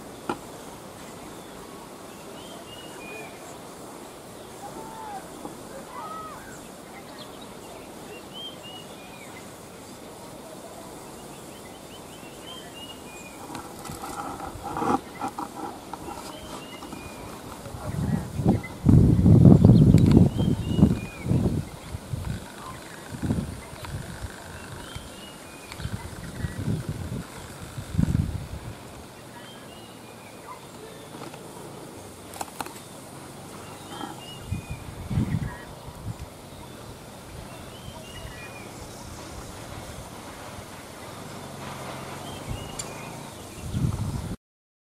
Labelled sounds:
Puff-throated Babbler (Pellorneum ruficeps)
- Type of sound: song